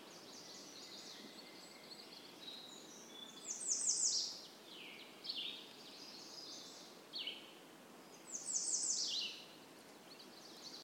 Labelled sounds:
Chestnut-sided Warbler (Setophaga pensylvanica)